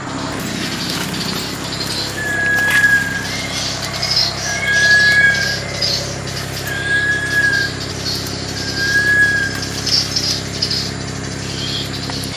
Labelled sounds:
Long-billed Woodcreeper (Nasica longirostris)
- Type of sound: song
- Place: Iranduba, Amazonas, Brazil
- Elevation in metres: 40
- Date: 2019-08-04 11:01